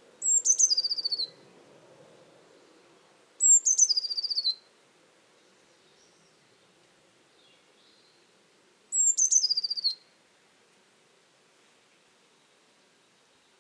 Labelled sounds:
Eurasian Blue Tit (Cyanistes caeruleus)
- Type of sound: song